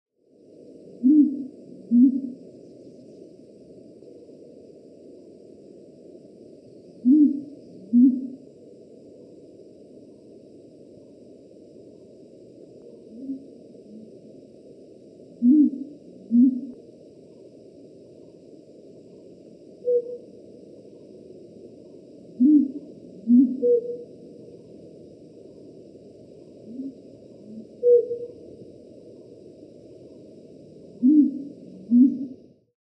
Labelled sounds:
Mountain Imperial Pigeon (Ducula badia)